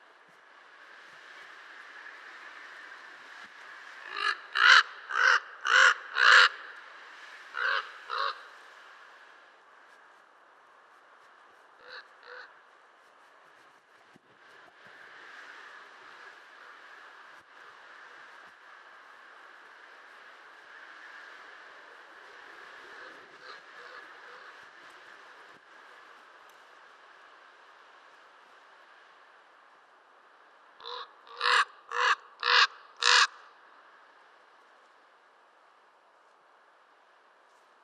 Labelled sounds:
Northern Raven (Corvus corax)